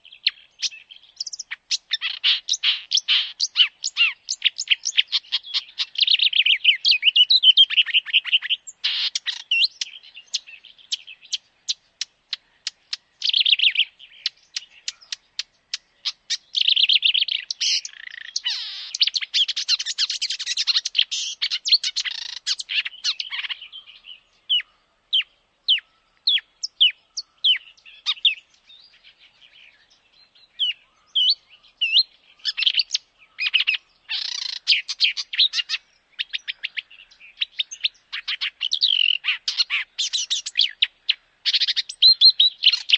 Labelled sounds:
Marsh Warbler (Acrocephalus palustris)